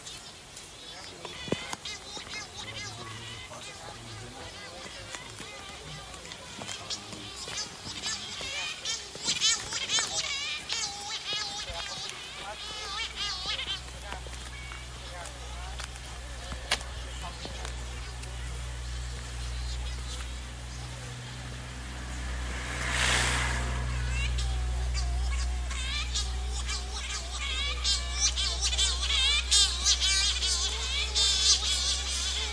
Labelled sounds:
Cory's Shearwater (Calonectris borealis)
- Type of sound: call